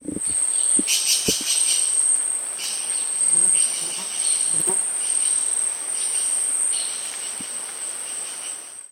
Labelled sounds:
Golden-winged Parakeet (Brotogeris chrysoptera)
- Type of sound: flight call
- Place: Roura, Beauséjour, French Guiana
- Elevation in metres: 110
- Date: 2019-09-22 16:30